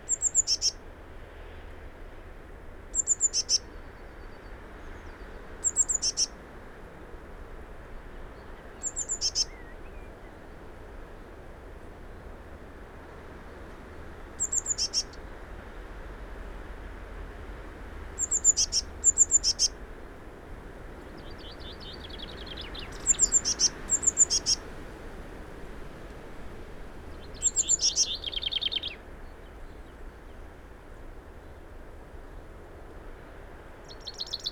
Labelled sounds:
Eurasian Blue Tit (Cyanistes caeruleus)
- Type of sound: call